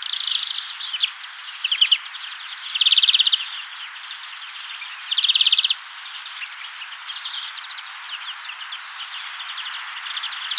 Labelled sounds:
European Greenfinch (Chloris chloris)
- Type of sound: song